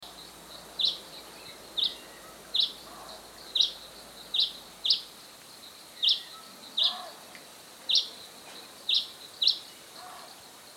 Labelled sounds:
Whistler's Warbler (Phylloscopus whistleri)
- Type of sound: call
- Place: Renuka Ji, Sirmaur, Himachal Pradesh, India
- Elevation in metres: 700
- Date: 2016-10-22 08:30